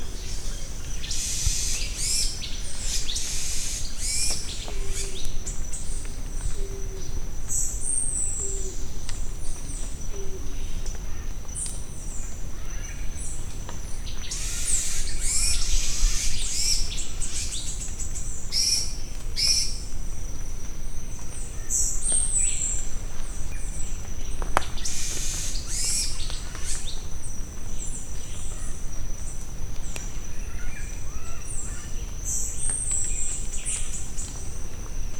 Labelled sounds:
Jamaican Blackbird (Nesopsar nigerrimus)
- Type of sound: call, duet
- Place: Ecclesdown, Portland, Jamaica
- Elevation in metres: 210
- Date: 2012-04-02 7:15
- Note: Natural song. Intervals deleted. The sharp, fast st-st-st after each duet and at the very end are call notes of this species as well